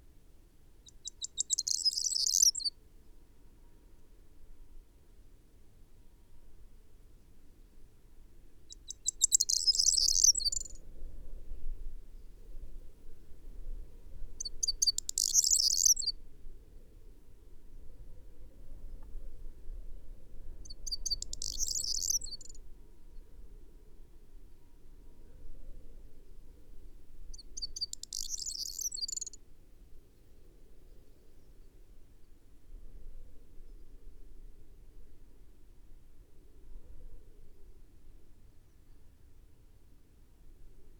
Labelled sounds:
Corn Bunting (Emberiza calandra)
- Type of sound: song